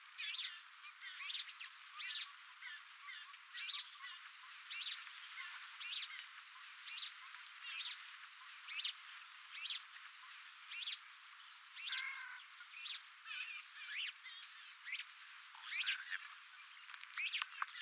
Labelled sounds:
Rufous-tailed Weaver (Histurgops ruficauda)
- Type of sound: call
- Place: Serengeti, Mara Region, Tanzania
- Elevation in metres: 1600
- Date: 2018-06-11 14:00